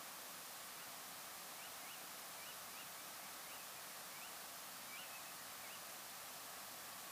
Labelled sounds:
Red Knot (Calidris canutus)
- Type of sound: call, flight call, nocturnal flight call
- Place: Rochefort, Charente-Maritime, Nouvelle-Aquitaine, France
- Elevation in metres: 10
- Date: 2023-08-16 02:15